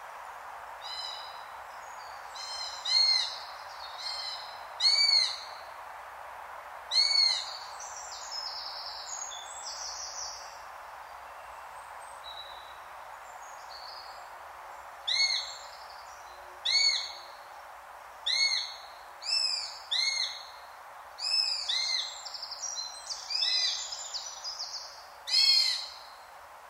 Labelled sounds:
Eurasian Sparrowhawk (Accipiter nisus)
- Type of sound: Calls of fledgelings